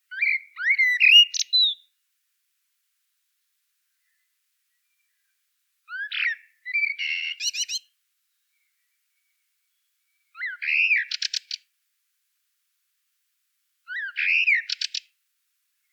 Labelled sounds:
Common Blackbird (Turdus merula)
- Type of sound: song